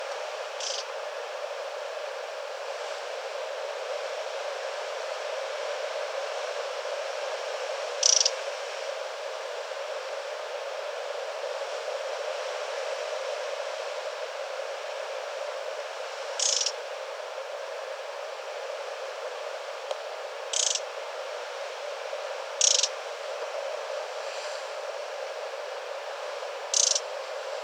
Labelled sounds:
Moltoni's Warbler (Curruca subalpina)
- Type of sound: call
- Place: Ensuès-la-Redonne, Bouches-du-Rhône, Provence-Alpes-Côte d'Azur, France
- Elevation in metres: 40
- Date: 2020-04-14 07:00